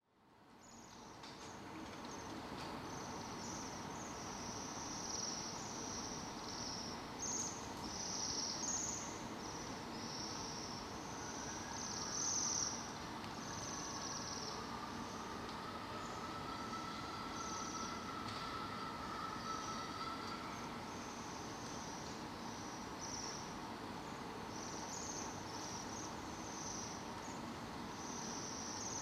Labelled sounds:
Bohemian Waxwing (Bombycilla garrulus)
- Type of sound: call, flight call
- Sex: female, male
- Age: adult, juvenile
- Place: Stockholm, Stockholm Municipality, Stockholms län, Sweden
- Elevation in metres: 30
- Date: 2023-11-05 10:00
- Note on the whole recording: Super flock of 400-500 birds feeding in suburban city gardens